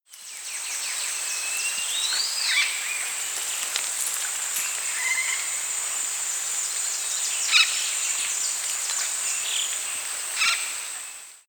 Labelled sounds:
Red-bellied Macaw (Orthopsittaca manilatus)
- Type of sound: flight call
- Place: Roura, Beauséjour, French Guiana
- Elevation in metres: 110
- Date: 2020-05-16 18:00